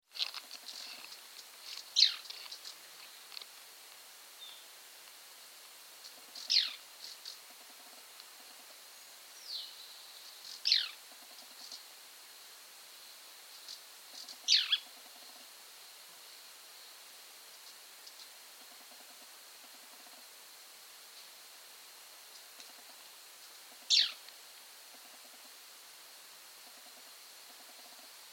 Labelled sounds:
White-bearded Manakin (Manacus manacus)
- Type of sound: song
- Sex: male
- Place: Belo Oriente, Minas Gerais, Brazil
- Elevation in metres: 260
- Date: 2014-01-17 10:00